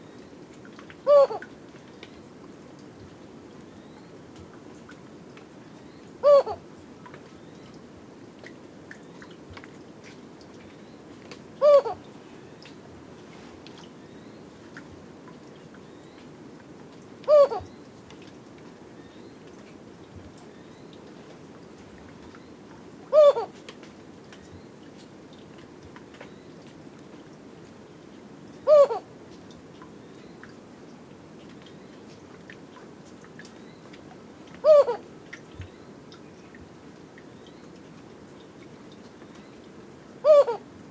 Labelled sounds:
Jocotoco Antpitta (Grallaria ridgelyi)
- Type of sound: song
- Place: Zamora-Chinchipe: Tapichalaca reserve, Ecuador
- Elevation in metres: 2500
- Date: 2015-07-16 08:30